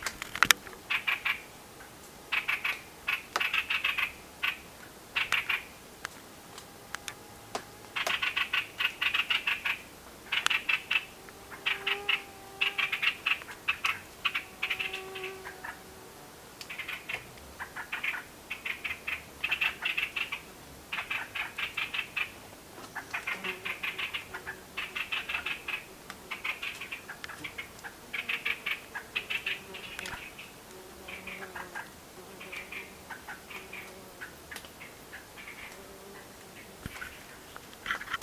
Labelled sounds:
Chestnut-breasted Wren (Cyphorhinus thoracicus)
- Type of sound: song